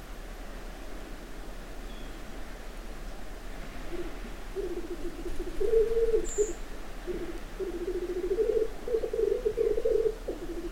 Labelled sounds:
Black Grouse (Lyrurus tetrix)